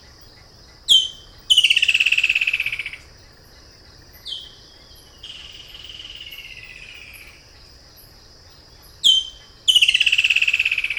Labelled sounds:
Woodland Kingfisher (Halcyon senegalensis)
- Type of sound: song